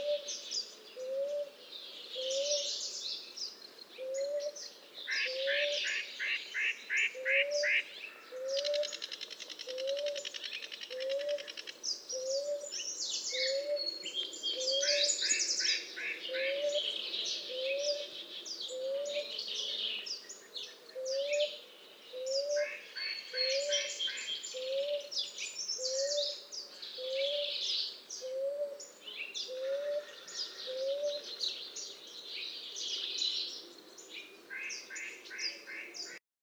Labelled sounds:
Common Ground Dove (Columbina passerina)
- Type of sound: song